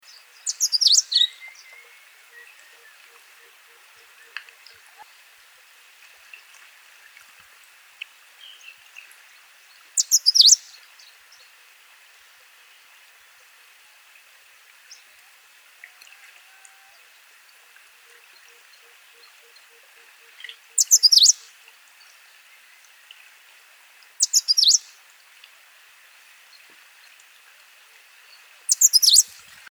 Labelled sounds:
Yellow-throated Seedeater (Crithagra flavigula)
- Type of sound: song
- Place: Melka Ghebdu, Amhara, Ethiopia
- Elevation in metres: 1300
- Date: 2015-12-08